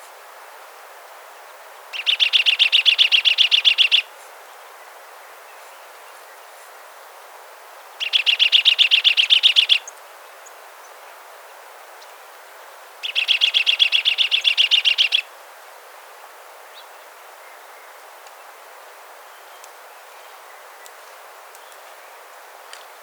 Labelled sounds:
Bridled Titmouse (Baeolophus wollweberi)
- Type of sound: song
- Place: Animas Creek, Sierra Co., New Mexico, United States
- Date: 2008-02-24 09:00